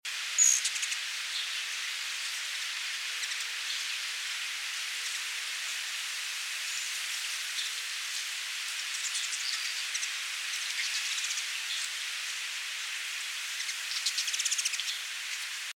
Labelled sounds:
Black-chinned Hummingbird (Archilochus alexandri)
- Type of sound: song
- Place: El Centro area, Imperial, Imperial County, California, United States
- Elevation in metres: -20
- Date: 2015-05-14 12:15